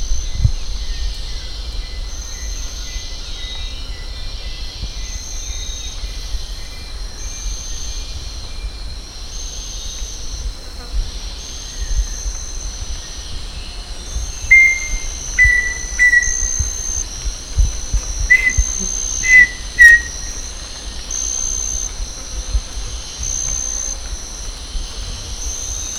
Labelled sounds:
Black-faced Antthrush (Formicarius analis)
- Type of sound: song